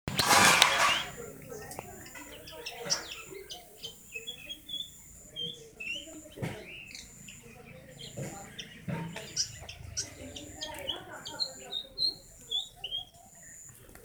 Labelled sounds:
White-spotted Fantail (Rhipidura albogularis)
- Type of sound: song
- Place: Nagpur, Nagpur, Maharashtra, India
- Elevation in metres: 320
- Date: 2014-10-22 16:00